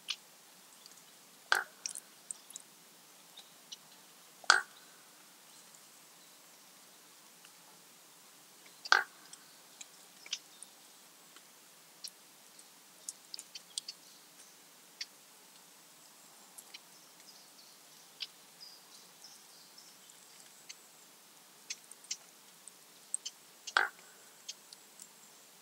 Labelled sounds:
Northern Raven (Corvus corax)
- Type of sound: call